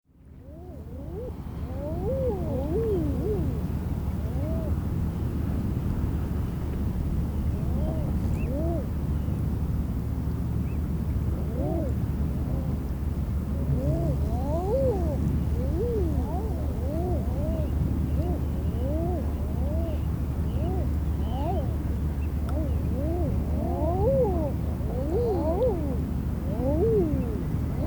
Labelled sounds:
Common Eider (Somateria mollissima)
- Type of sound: song
- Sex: male
- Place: Suðureyri, Westfjords, Iceland
- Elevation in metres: 500
- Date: 1996-06-12